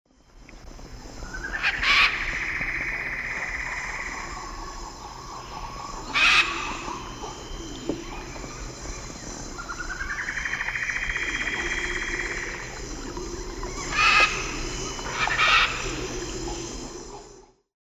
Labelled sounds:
Chestnut-fronted Macaw (Ara severus)
- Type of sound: flight call
- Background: Plumbeous Antbird (Myrmelastes hyperythrus), Red Howler Monkey (Alouatta seniculus)
- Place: Orellana: Laguna Añangu ('Napo Wildlife Center'), s-bank Río Napo, Ecuador
- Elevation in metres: 235